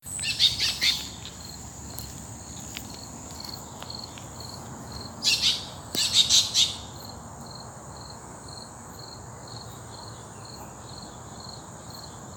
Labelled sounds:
Spangled Drongo (Dicrurus bracteatus)
- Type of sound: song
- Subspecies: bracteatus
- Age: adult
- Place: Aspley, Brisbane City, Queensland, Australia
- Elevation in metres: 30
- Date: 2021-03-26 17:56